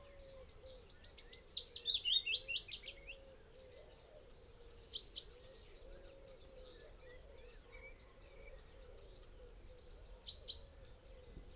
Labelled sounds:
Willow Warbler (Phylloscopus trochilus)
- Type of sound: song